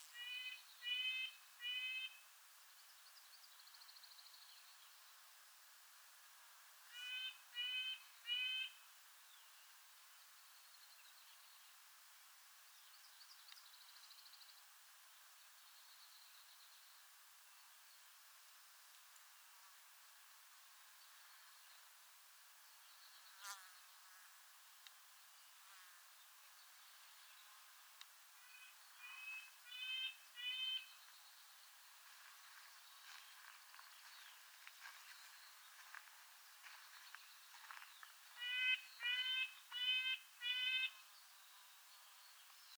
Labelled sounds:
Red-breasted Nuthatch (Sitta canadensis)
- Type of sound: call